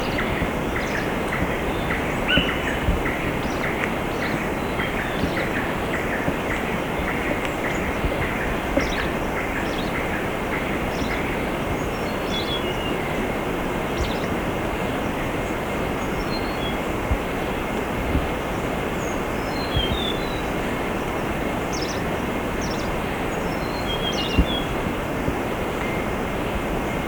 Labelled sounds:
Two-barred Warbler (Phylloscopus plumbeitarsus)
- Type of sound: call
- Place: Cát Tiên National Park, Vietnam
- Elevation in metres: 130
- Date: 2000-04-17